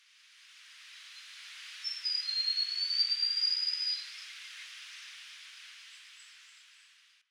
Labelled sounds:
Grey-throated Babbler (Stachyris nigriceps)
- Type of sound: song
- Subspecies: rileyi
- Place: Tad Fane, Paksong KM38, Champasak, Laos
- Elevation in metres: 950
- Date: 2022-01-30 07:15